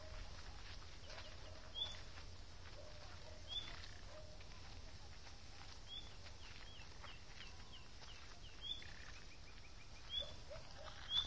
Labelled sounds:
Common Nightingale (Luscinia megarhynchos)
- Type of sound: alarm call
- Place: Área Metropolitana de Sevilla (near La Puebla del Río), Sevilla, Andalucía, Spain
- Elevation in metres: 10
- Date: 2015-05-09 20:30